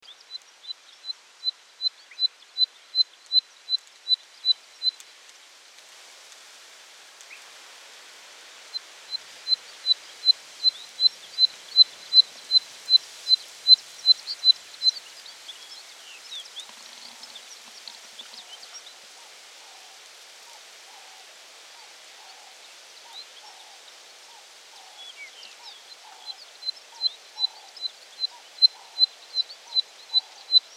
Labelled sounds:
Neddicky (Cisticola fulvicapilla)
- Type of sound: song
- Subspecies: fulvicapilla
- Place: Matatiele Local Municipality (near Matatiele), Alfred Nzo, Eastern Cape, South Africa
- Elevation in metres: 1600
- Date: 2019-11-12 13:12